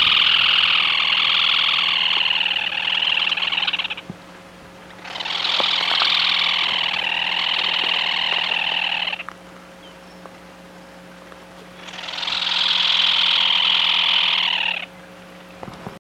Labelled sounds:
White-throated Crake (Laterallus albigularis)
- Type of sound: song